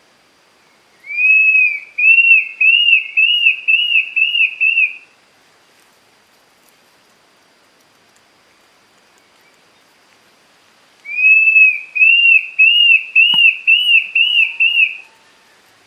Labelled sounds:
Tufted Antshrike (Mackenziaena severa)
- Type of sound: song
- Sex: male
- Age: adult
- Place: Resende, Rio de Janeiro, Brazil
- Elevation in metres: 800
- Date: 2021-09-23 11:00